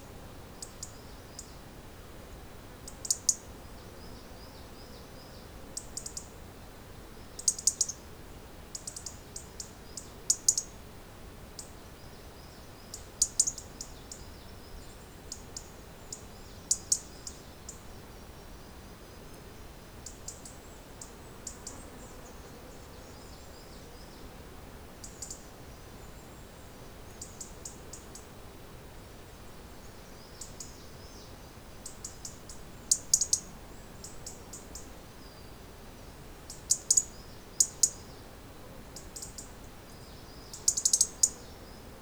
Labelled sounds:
European Robin (Erithacus rubecula)
- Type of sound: call